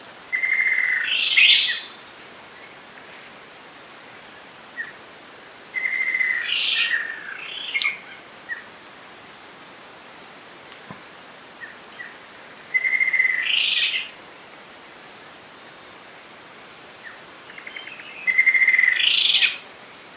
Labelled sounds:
Rusty-winged Antwren (Herpsilochmus frater)
- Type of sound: song
- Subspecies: frater
- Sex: male
- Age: adult
- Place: ESEC de Murici, Murici-AL, Alagoas, Brazil
- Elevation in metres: 600
- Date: 2022-01-11 7:55